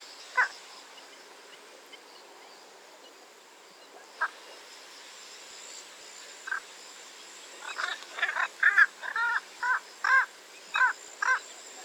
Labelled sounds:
Squacco Heron (Ardeola ralloides)
- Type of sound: flight (alarm?) calls
- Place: Diaccia Botrona marsh, Castiglione della Pescaia, Italy
- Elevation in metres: 0
- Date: 2010-06-13 18:15
- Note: calls in flight and after being flushed